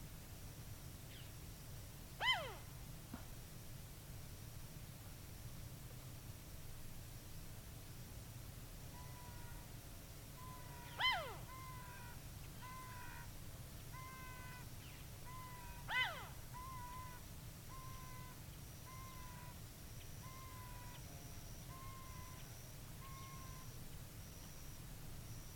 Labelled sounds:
Guianan Cock-of-the-rock (Rupicola rupicola)